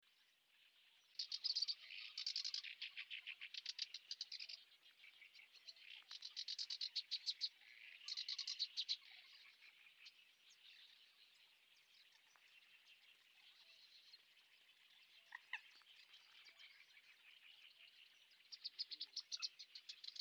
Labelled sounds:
Black-browed Reed Warbler (Acrocephalus bistrigiceps)
- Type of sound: song
- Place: Chong Ming Dong Tan NR, China
- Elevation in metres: 0
- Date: 2019-05-21 6:01